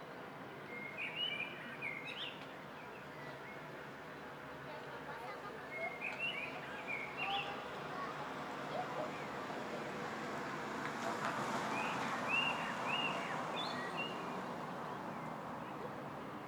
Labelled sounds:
Common Blackbird (Turdus merula)
- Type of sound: song